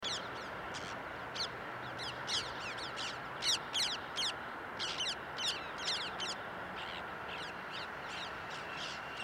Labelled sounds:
Rose-ringed Parakeet (Psittacula krameri)
- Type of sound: call
- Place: Thorpe Park, o/s Thorpe Park (near Chertsey), Surrey, England, United Kingdom
- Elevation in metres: 20
- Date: 2013-10-25 08:30